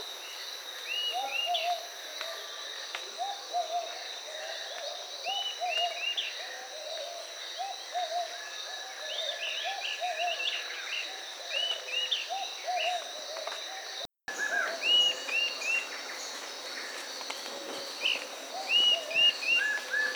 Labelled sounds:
Yungas Tyrannulet (Phyllomyias weedeni)
- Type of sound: song